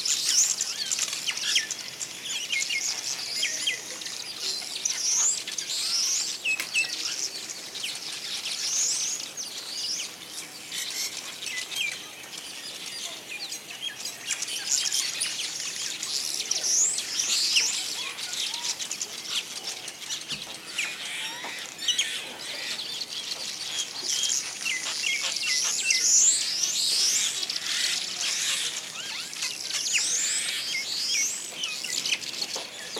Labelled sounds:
Village Weaver (Ploceus cucullatus)
- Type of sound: call